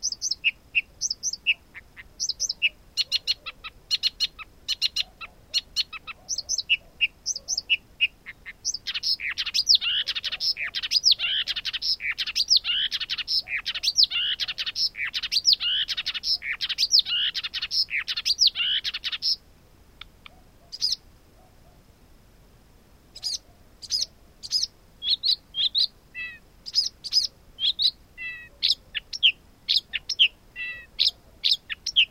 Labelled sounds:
Blyth's Reed Warbler (Acrocephalus dumetorum)
- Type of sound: song